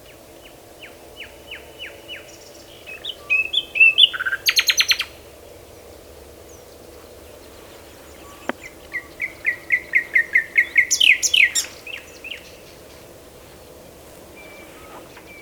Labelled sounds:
Common Nightingale (Luscinia megarhynchos)
- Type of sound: song